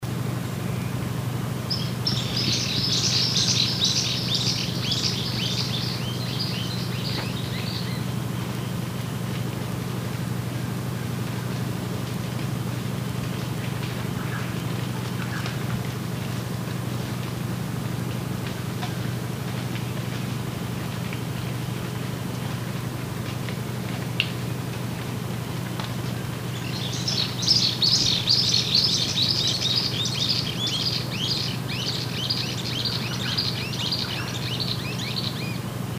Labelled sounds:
Drab Water Tyrant (Ochthornis littoralis)
- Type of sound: song
- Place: Left bank of Rio Teles Pires, Paranaita, Mato Grosso, Brazil
- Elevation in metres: 190
- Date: 2009-06-02 06:30